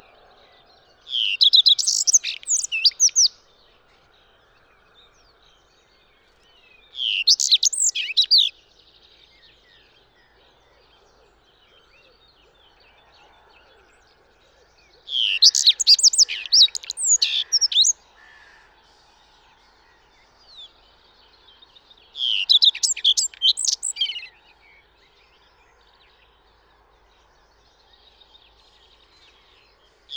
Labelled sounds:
Common Redstart (Phoenicurus phoenicurus)
- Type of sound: song
- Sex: male
- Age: adult
- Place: Neckartailfingen, Ziegelhalde, Stuttgart, Baden-Württemberg, Germany
- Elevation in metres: 320
- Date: 2023-04-30 7:30